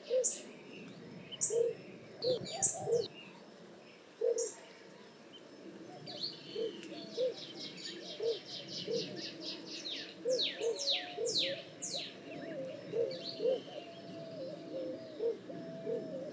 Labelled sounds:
Russet-crowned Motmot (Momotus mexicanus)